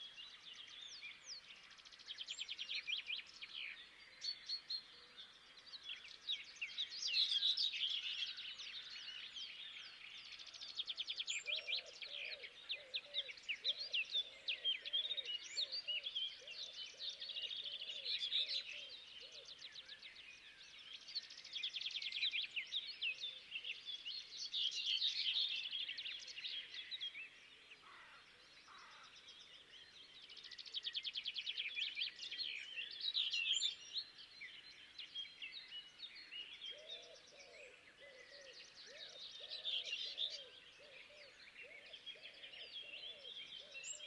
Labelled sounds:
Common Whitethroat (Curruca communis)